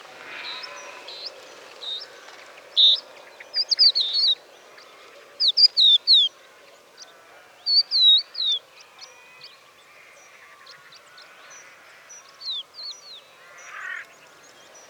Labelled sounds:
Crested Lark (Galerida cristata)
- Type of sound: call, flight call, imitation, song
- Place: Mas Chauvet / ISTRES, France
- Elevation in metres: 30
- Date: 2021-11-21 10:00